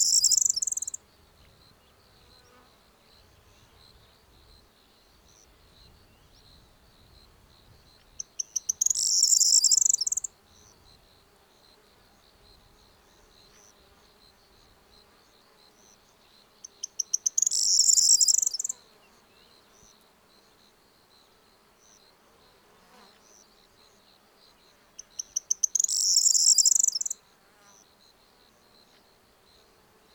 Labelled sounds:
Corn Bunting (Emberiza calandra)
- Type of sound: song